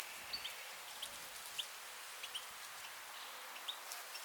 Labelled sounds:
European Goldfinch (Carduelis carduelis)
- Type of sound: flight call
- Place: Baix Camp (near Cambrils), Tarragona, Catalunya, Spain
- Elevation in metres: 0
- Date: 2021-01-16 10:30